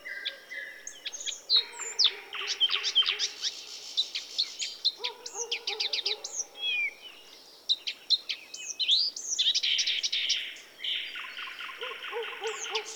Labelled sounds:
Blyth's Reed Warbler (Acrocephalus dumetorum)